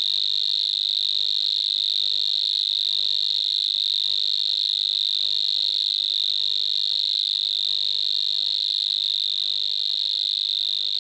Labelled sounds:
Savi's Warbler (Locustella luscinioides)
- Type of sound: song